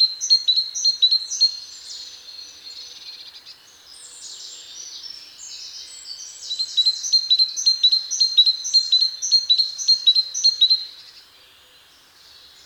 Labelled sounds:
Great Tit (Parus major)
- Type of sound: song